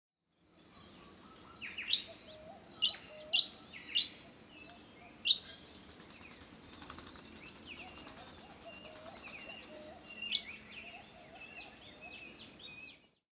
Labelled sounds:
Brown Honeyeater (Lichmera indistincta)
- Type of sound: call
- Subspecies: ocularis
- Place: Julatten, Mareeba Shire, Queensland, Australia
- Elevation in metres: 460
- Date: 2020-01-15 08:30